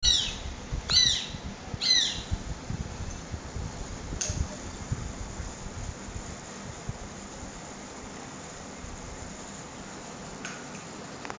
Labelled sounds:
Shikra (Accipiter badius)
- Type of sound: call
- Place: Porvorim, Bardez (near Penha de França), North Goa, Goa, India
- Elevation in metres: 10
- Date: 2015-11-25 15:23